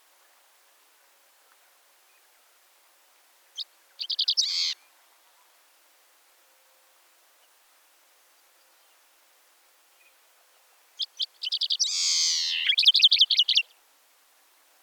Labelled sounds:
Puna Pipit (Anthus brevirostris)
- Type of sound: song